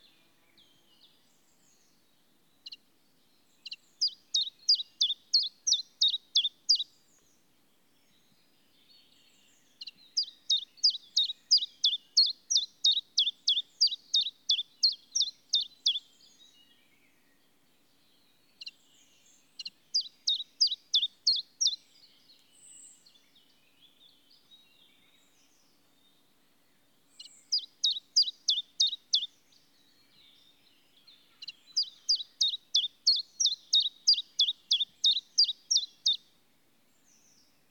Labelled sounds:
Common Chiffchaff (Phylloscopus collybita)
- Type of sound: song